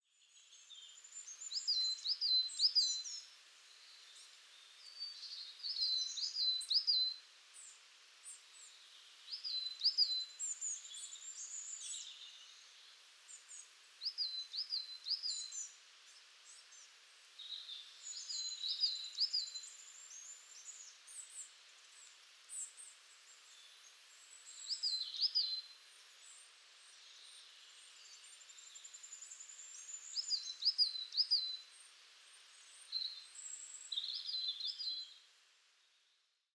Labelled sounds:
Coal Tit (Periparus ater)
- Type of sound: song
- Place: Arrondissement de Corte (near Asco), Haute-Corse, Corse, France
- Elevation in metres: 1200
- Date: 2021-06-25 13:00